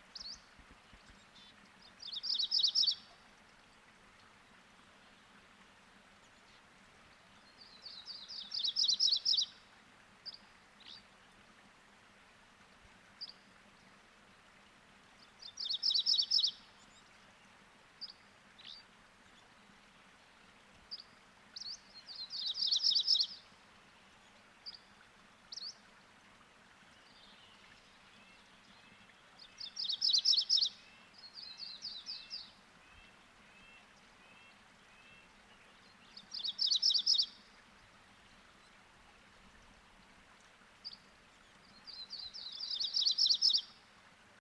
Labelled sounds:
MacGillivray's Warbler (Geothlypis tolmiei)
- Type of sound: song